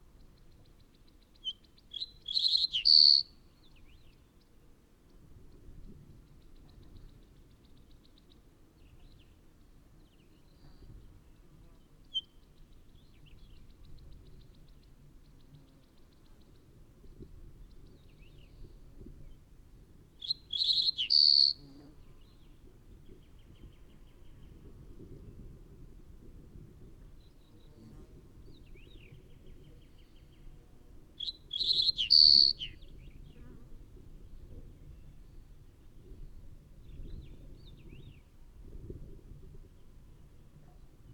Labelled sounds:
Cinereous Bunting (Emberiza cineracea)
- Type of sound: song